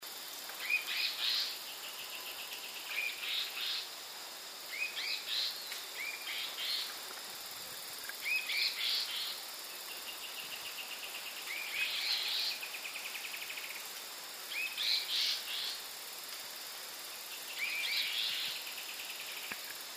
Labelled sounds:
Guianan Warbling Antbird (Hypocnemis cantator)
- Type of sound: song
- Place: Brownsweg, Brokopondo, Suriname
- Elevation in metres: 500
- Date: 2017-11-12 10:42